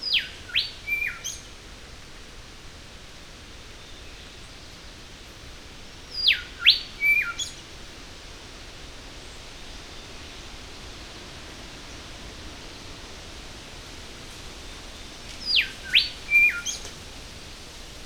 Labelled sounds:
Grey Shrikethrush (Colluricincla harmonica)